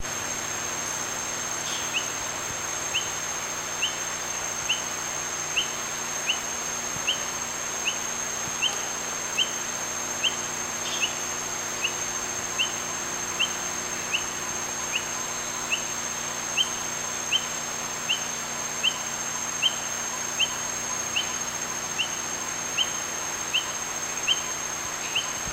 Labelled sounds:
Dwarf Honeyguide (Indicator pumilio)
- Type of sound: call
- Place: Nyungwe Forest, Rwanda
- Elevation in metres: 2200
- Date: 2012-01-28 10:00
- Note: only a 90% ID (saw the bird very briefly)